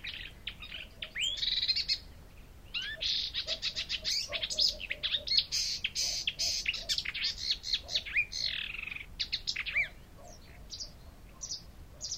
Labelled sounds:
Marsh Warbler (Acrocephalus palustris)
- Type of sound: song